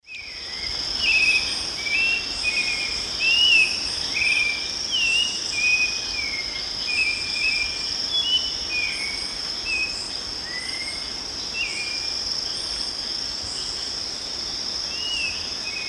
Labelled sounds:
Dagua Thrush (Turdus daguae)
- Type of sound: song
- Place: Pichincha: Río Guaycuyacu, Ecuador
- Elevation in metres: 520
- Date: 2014-03-01 06:07
- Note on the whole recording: At edge of primary forest and fruit orchard